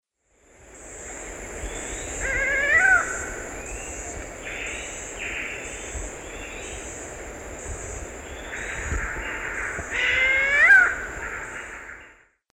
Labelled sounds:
Grey-headed Kite (Leptodon cayanensis)
- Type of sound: calls
- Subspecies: cayanensis
- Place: Sucumbíos: Imuyacocha (Lagartococha), Ecuador
- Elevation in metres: 190